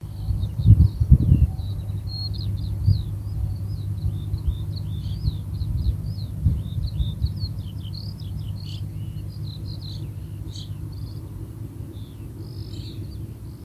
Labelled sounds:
Eurasian Skylark (Alauda arvensis)
- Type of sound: song
- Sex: male
- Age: adult
- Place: Samatovci, Općina Bizovac, Osječko-baranjska županija, Croatia
- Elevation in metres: 90
- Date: 2021-05-29 07:30